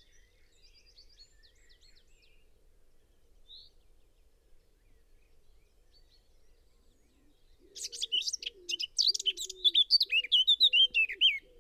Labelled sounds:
Eurasian Blackcap (Sylvia atricapilla)
- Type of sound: song